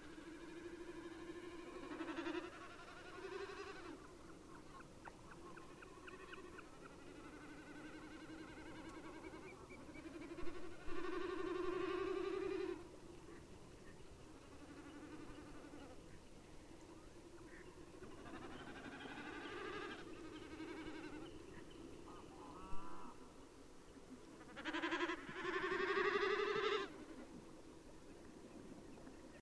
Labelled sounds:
Common Snipe (Gallinago gallinago)
- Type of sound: song